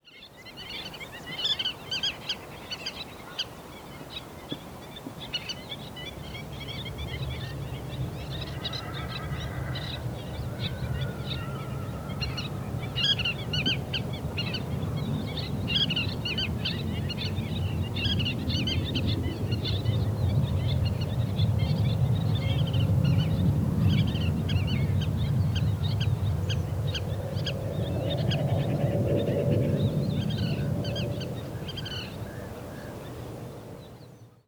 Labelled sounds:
Collared Pratincole (Glareola pratincola)
- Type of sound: flight call
- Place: Salgados do Fialho (ETAR de Faro), Faro District, Portugal
- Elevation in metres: 0
- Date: 2023-04-28 07:49